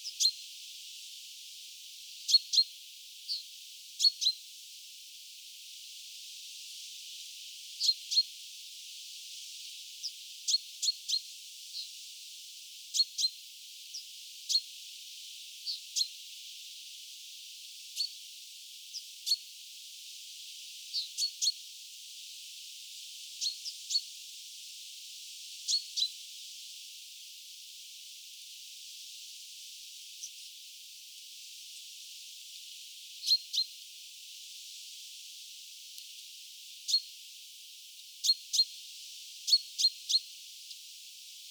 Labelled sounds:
Common Chaffinch (Fringilla coelebs)
- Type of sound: call